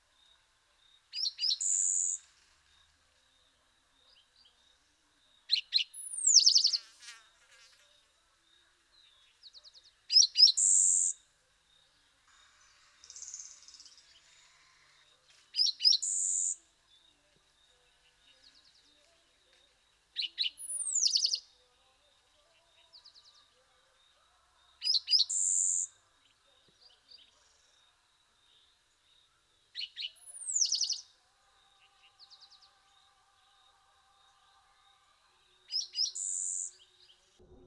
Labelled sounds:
Spotted Towhee (Pipilo maculatus)
- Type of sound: song